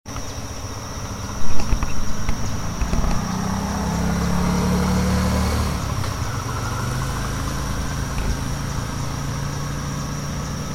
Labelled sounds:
American Yellow Warbler (Setophaga aestiva)
- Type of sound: call
- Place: Copan Ruinas, Copan, Honduras
- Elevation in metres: 700
- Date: 2014-10-12 11:00